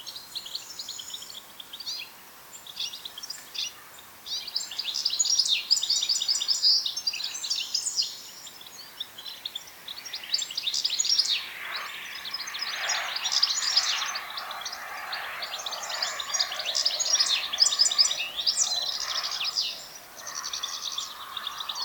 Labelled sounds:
European Goldfinch (Carduelis carduelis)
- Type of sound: song
- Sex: male
- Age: adult
- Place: Viborg, Viborg Municipality, Central Denmark Region, Denmark
- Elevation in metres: 40
- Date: 2020-07-19 20:32